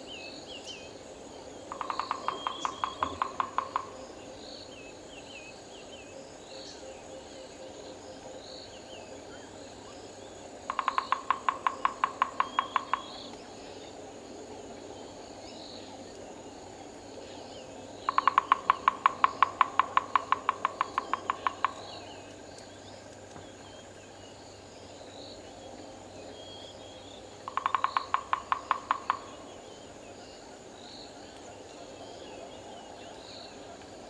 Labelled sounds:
Bearded Woodpecker (Chloropicus namaquus)
- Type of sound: drumming